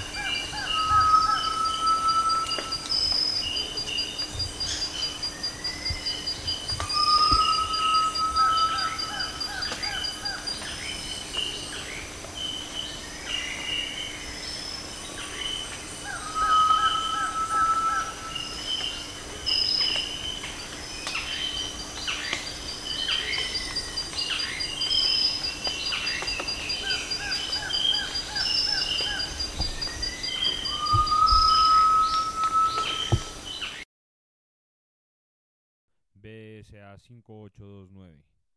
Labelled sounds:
White-shouldered Antshrike (Thamnophilus aethiops)